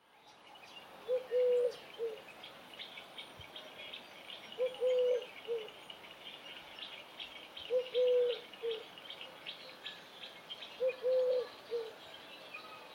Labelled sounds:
Eurasian Collared Dove (Streptopelia decaocto)
- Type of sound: song
- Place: Parc forestier de Hann, Dakar, Senegal
- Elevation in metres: 10
- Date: 2016-06-18 10:30